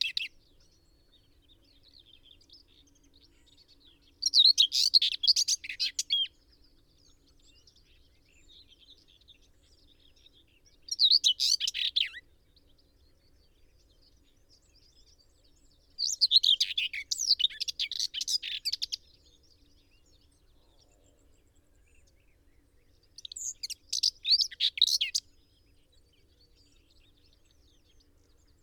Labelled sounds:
Common Whitethroat (Curruca communis)
- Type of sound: song